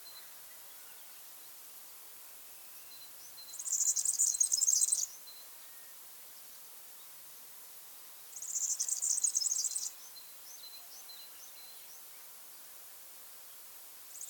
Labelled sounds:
European Serin (Serinus serinus)
- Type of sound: song